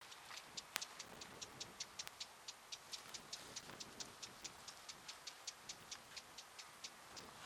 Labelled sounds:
Cyprus Warbler (Curruca melanothorax)
- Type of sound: call
- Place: K20, Eilat, Israel
- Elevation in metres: 20
- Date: 2017-02-21 11:00